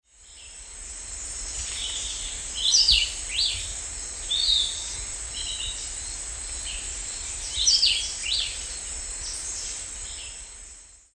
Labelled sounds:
Lesser Greenlet (Pachysylvia decurtata)
- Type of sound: song
- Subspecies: minor
- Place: Esmeraldas: Playa de Oro, village and vicinity, Río Santiago, Ecuador
- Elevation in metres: 60